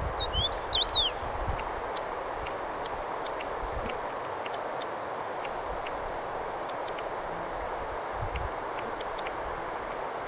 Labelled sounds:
Common Rosefinch (Carpodacus erythrinus)
- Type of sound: song